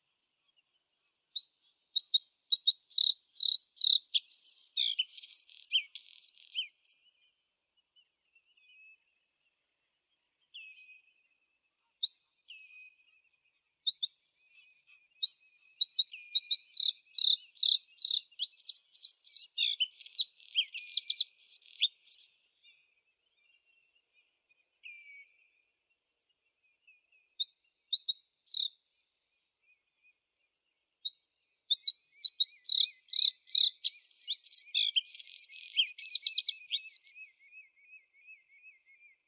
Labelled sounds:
Bluethroat (Luscinia svecica)